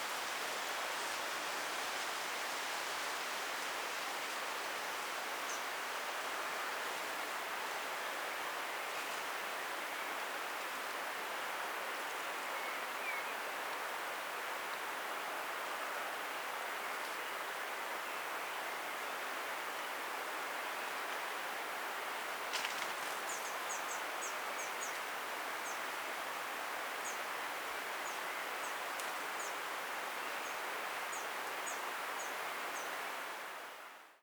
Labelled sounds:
Common Chaffinch (Fringilla coelebs)
- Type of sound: call